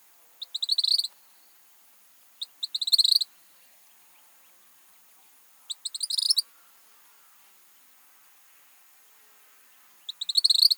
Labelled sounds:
Grey Kingbird (Tyrannus dominicensis)